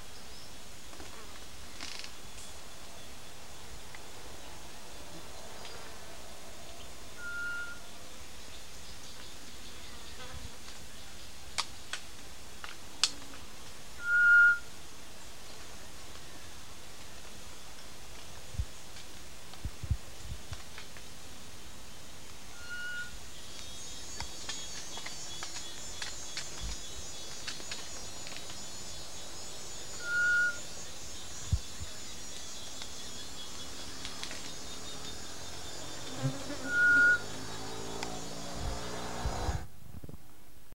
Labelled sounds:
Cinereous Tinamou (Crypturellus cinereus)
- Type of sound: Song